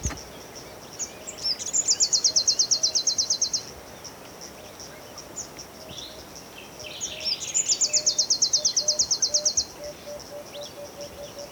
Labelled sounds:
Neergaard's Sunbird (Cinnyris neergaardi)
- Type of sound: song
- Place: Near kuMasinga Hide, Mkhuze Game Reserve, KwaZulu-Natal, South Africa
- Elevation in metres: 100
- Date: 2018-12-28 12:30
- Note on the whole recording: An adult male singing from the tree canopy in sand forest near kuMasinga Hide. Note the repetitiveness of the song, quite distinct from that of the similar-looking and sympatric Purple-banded Sunbird. Same individual as XC449693